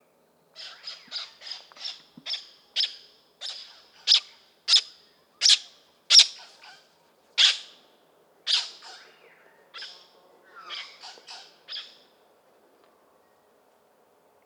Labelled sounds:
Australian King Parrot (Alisterus scapularis)
- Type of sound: flight call
- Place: Evans Lookout, Blue Mountains, NSW, Australia
- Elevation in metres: 1000
- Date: 2007-10-23 07:30